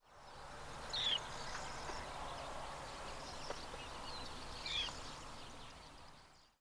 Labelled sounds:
Dunlin (Calidris alpina)
- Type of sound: flight call
- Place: Tierra de La Bañeza (near Zuares del Páramo), León, Castilla y León, Spain
- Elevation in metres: 800
- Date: 2024-01-24 11:20